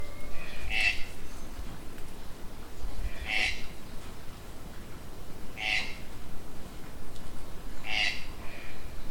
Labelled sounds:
Green-billed Toucan (Ramphastos dicolorus)
- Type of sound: song
- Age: adult
- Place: Alto Paraíso de Goiás, Brazil
- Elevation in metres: 1
- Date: 2022-05-30 08:00